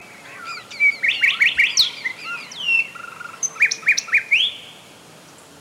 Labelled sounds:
Sinaloa Wren (Thryophilus sinaloa)
- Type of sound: song
- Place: Volcán del Fuego, Jalisco, Mexico
- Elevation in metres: 1200
- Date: 2002-03-26 08:00
- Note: ID certainty 90%. (Archiv. tape 142 side A track 20 seq. B)